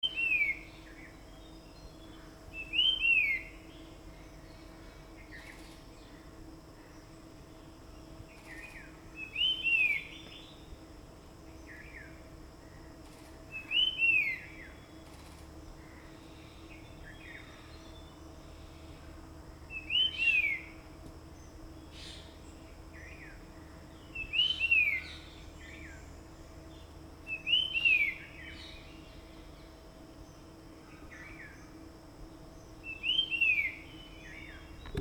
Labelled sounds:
Puff-throated Babbler (Pellorneum ruficeps)
- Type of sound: song
- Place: Singinawa Jungle Lodge, Balaghat district, Madhya Pradesh, India
- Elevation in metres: 550
- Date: 2019-06-24 08:00
- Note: A pair was seen, calling from low branches in the thickets and occasionally feeding in the leaf litter. Several other bird were present at the scene, as evident from the background noises